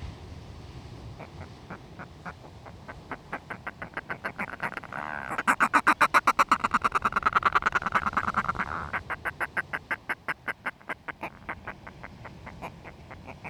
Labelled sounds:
Northern Fulmar (Fulmarus glacialis)
- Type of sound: call